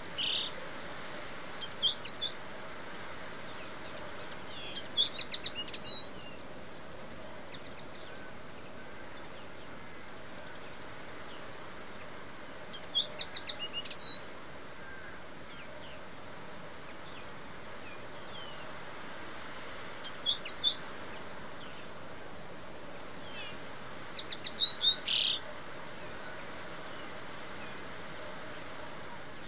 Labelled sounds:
Common Linnet (Linaria cannabina)
- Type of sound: song